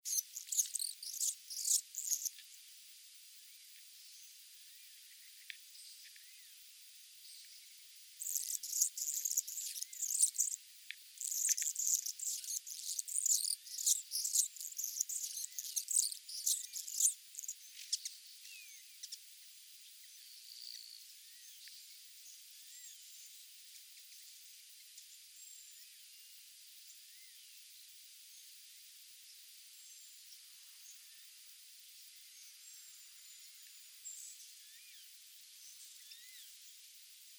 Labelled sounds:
Anna's Hummingbird (Calypte anna)
- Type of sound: song
- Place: Portal, Arizona, United States
- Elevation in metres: 1400
- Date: 2010-09-03 07:13
- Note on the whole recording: song of immature male on the wintering grounds; 2nd recording of this individual on this date